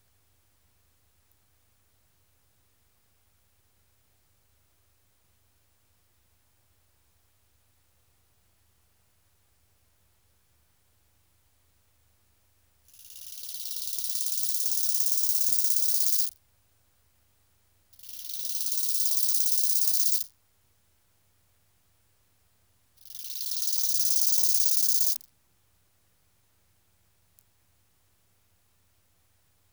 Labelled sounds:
Chorthippus biguttulus
- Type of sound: calling song